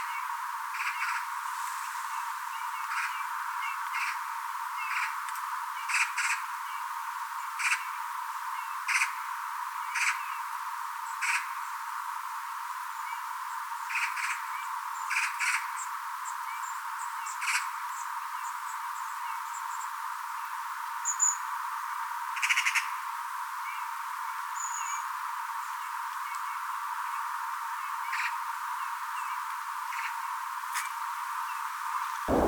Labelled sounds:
Eurasian Magpie (Pica pica)